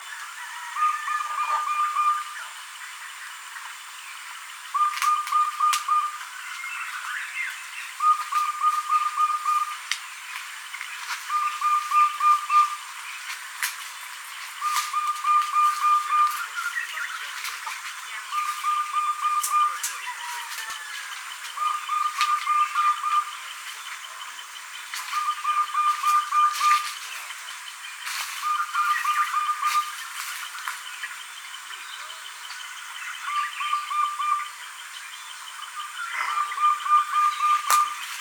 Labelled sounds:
White-spotted Flufftail (Sarothrura pulchra)
- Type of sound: song
- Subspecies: pulchra
- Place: Erunwon (near Ijebu Ode), Ijebu ode, Ogun State, Nigeria
- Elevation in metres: 70
- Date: 2018-01-29 18:00